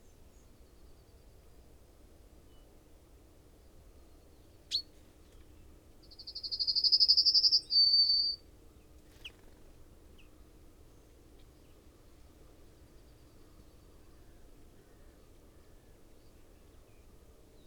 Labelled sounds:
Yellowhammer (Emberiza citrinella)
- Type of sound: song